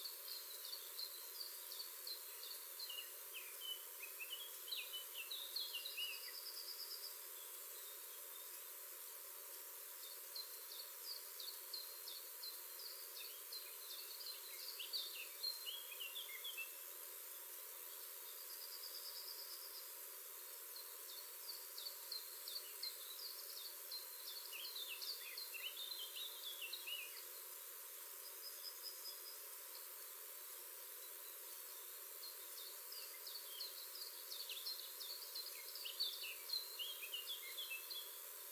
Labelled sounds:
Eurasian Blackcap (Sylvia atricapilla)
- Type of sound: song